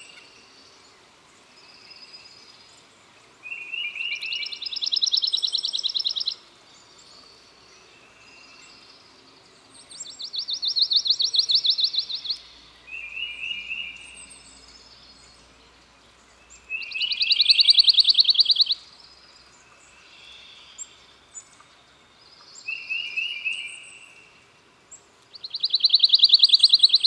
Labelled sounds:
Pine Warbler (Setophaga pinus)
- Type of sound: song